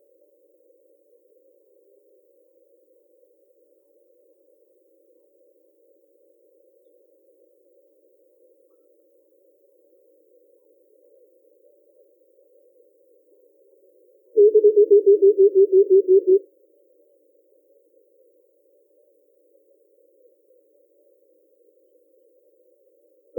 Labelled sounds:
Burchell's Coucal (Centropus burchellii)
- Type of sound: call